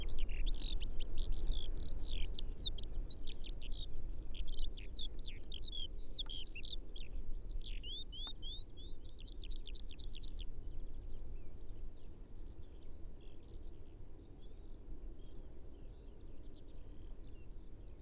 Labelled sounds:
Eurasian Skylark (Alauda arvensis)
- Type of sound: song
- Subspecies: arvensis
- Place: Ryedale District, (near West Lutton), North Yorkshire, England, United Kingdom
- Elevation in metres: 100
- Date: 2019-04-15 06:57